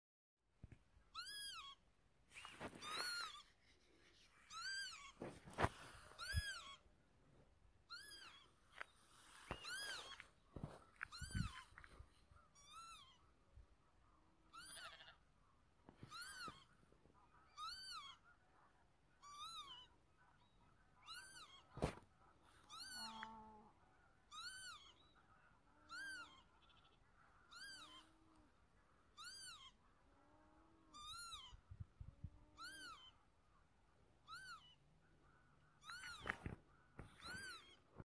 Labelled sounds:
Northern Lapwing (Vanellus vanellus)
- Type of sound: call
- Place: Nordfriesland (near Westerhever), Schleswig-Holstein, Germany
- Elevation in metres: 0
- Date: 2019-06-29 21:30